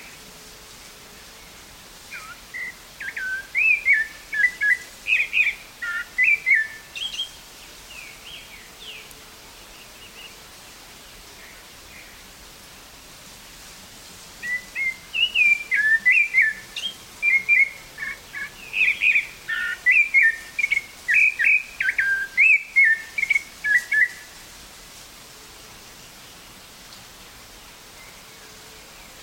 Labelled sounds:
Rufous-bellied Thrush (Turdus rufiventris)
- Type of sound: song